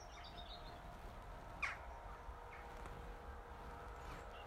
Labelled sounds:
Western Jackdaw (Coloeus monedula)
- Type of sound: call
- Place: Mendip District (near Yarley), Somerset, England, United Kingdom
- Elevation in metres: 30
- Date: 2022-09-15 13:30